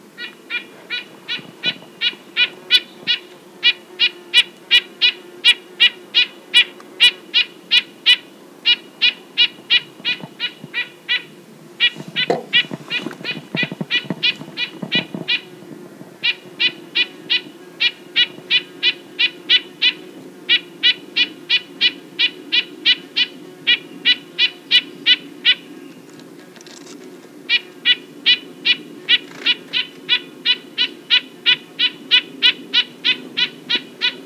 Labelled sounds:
Red-breasted Nuthatch (Sitta canadensis)
- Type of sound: alarm call
- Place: Cedar Spring, San Gabriel Mountains, Los Angeles County, California, United States
- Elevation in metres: 2100
- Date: 2020-05-31 19:47